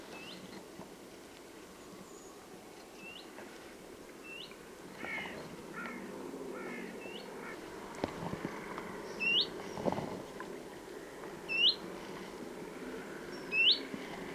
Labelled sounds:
Willow Warbler (Phylloscopus trochilus)
- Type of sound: call
- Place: Armorique Natural Regional Park (near Ouessant), Finistère, Bretagne, France
- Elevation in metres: 30
- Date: 2018-11-02 09:00